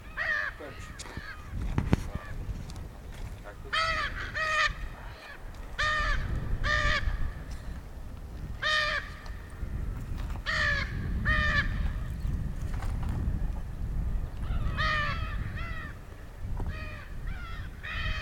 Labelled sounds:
Lear's Macaw (Anodorhynchus leari)
- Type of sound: call
- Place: Estação Biológica de Canudos, Canudos-BA, Bahia, Brazil
- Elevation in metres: 500
- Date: 2017-10-31 08:00